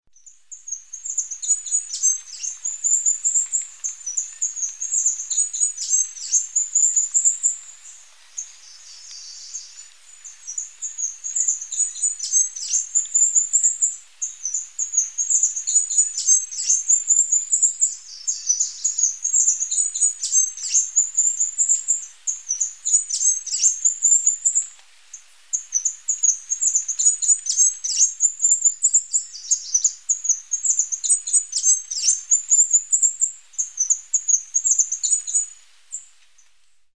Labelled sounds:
Blue-winged Mountain Tanager (Anisognathus somptuosus)
- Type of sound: song
- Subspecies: cyanopterus
- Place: Pichincha: Tandayapa ridge 3 km SSW Tandayapa, Ecuador
- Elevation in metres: 2100